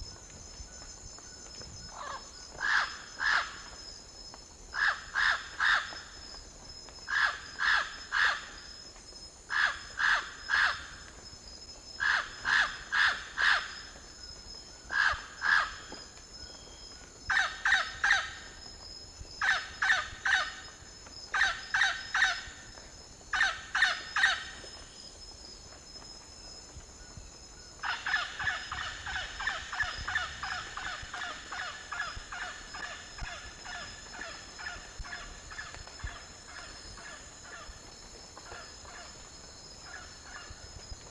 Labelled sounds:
Southern Mealy Amazon (Amazona farinosa)
- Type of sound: call